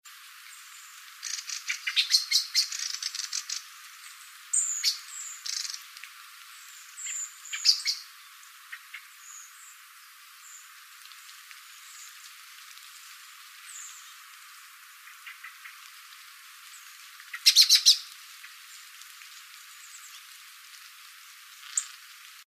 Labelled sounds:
Common Blackbird (Turdus merula)
- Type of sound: alarm call
- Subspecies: merula
- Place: Wallington Hall, Northumberland, United Kingdom
- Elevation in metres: 153
- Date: 2010-11-04 10:00